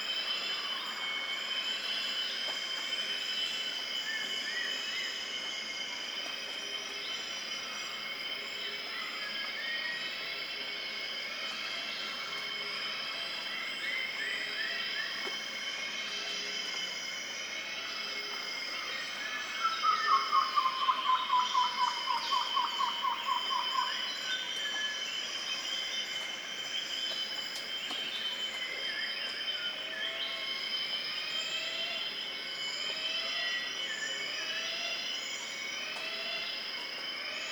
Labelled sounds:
Diard's Trogon (Harpactes diardii)
- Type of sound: song